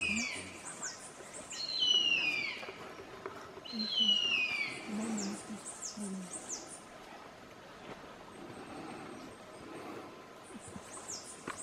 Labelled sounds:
Harpy Eagle (Harpia harpyja)
- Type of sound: call
- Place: Provincia de Darién, Panama
- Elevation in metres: 40
- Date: 2017-01-08 13:00
- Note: Bird calling at nest, when male bring a prey to feed the chick. Nest located more than 32 meters from ground in a old "Cuipo Tree" Perfect ligth conditions, several other birds were present below the tree level